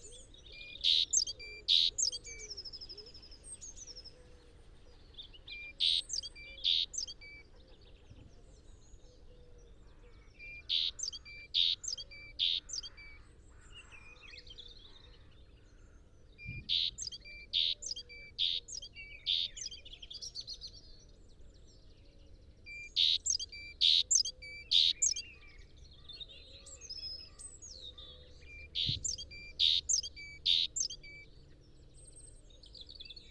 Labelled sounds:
Great Tit (Parus major)